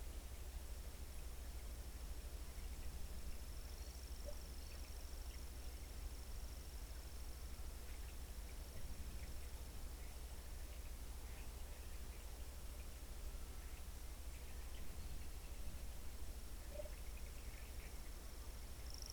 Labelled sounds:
Common Grasshopper Warbler (Locustella naevia)
- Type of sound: song